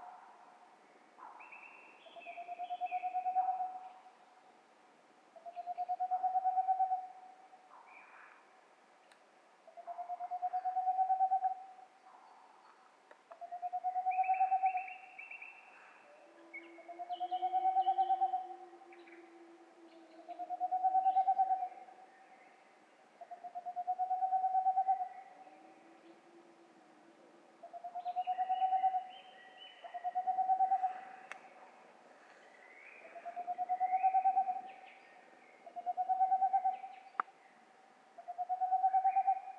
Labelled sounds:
Boreal Owl (Aegolius funereus)
- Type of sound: song